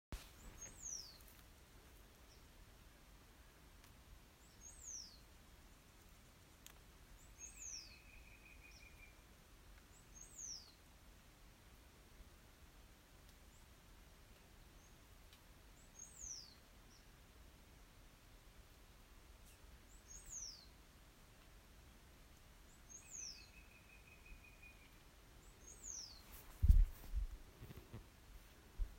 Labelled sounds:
Yellow-throated Tanager (Iridosornis analis)
- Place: Los Encuentros, Yantzaza, Provincia de Zamora Chinchipe, Ecuador
- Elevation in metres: 800
- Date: 2021-02-16 08:30